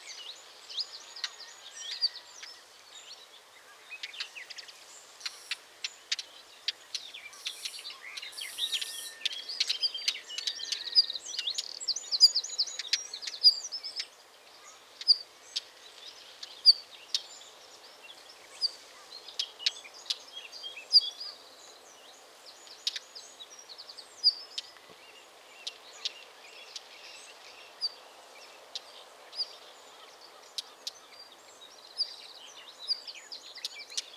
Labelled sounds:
Northern Wheatear (Oenanthe oenanthe)